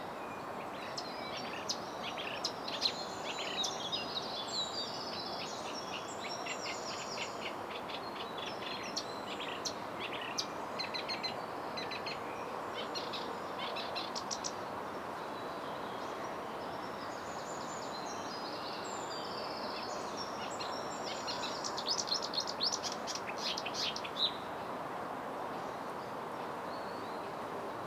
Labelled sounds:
Marsh Warbler (Acrocephalus palustris)
- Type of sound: song
- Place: Asse, Vlaams-Brabant, Vlaanderen, Belgium
- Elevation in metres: 30
- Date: 2020-05-22 11:03
- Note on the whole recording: Marsh Warbler imiting (amongst others) a Eurasian Reed Warbler. Singing from a tree in a small reedbed. Very confusing